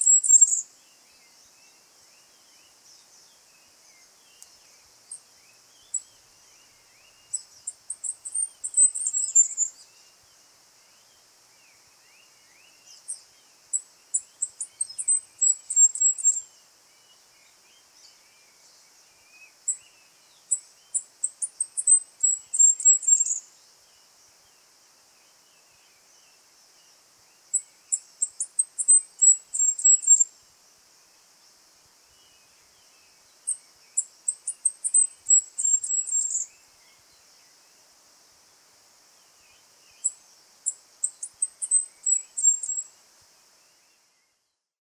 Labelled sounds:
Masked Flowerpiercer (Diglossa cyanea)
- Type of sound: song